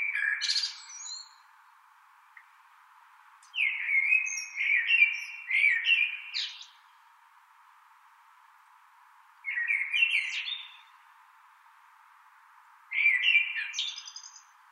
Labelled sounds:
Common Blackbird (Turdus merula)
- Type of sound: song